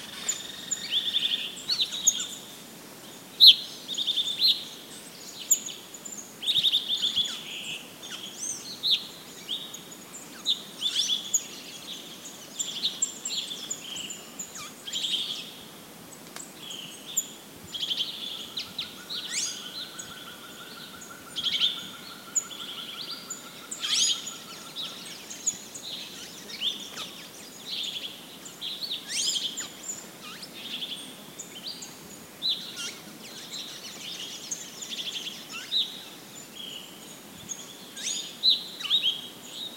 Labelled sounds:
Thick-billed Euphonia (Euphonia laniirostris)